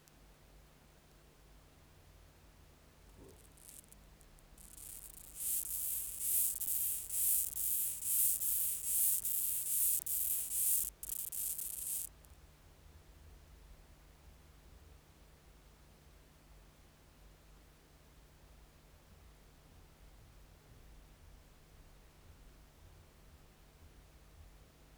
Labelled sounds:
White-tipped Grasshopper (Chorthippus acroleucus)
- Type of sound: calling song